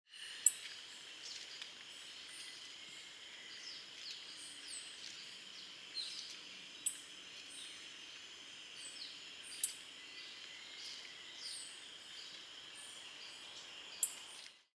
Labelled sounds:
Orange-billed Sparrow (Arremon aurantiirostris)
- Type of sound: call
- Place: Metropolitan Park, Panama city, Panama
- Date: 2015-03-08 05:30